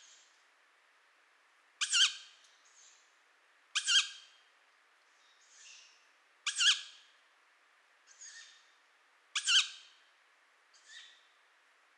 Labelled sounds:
Tawny Owl (Strix aluco)
- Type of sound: begging call